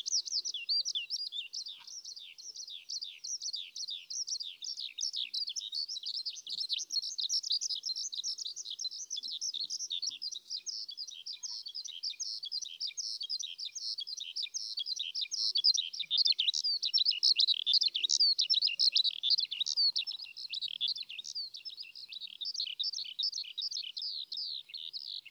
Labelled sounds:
Oriental Skylark (Alauda gulgula)
- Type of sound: song